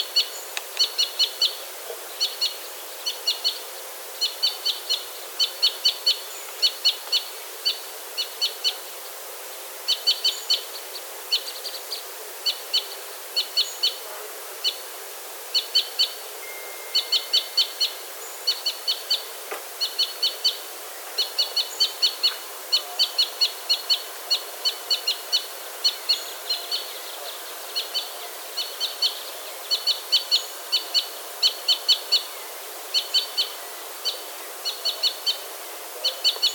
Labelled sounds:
Red Crossbill (Loxia curvirostra)
- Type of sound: call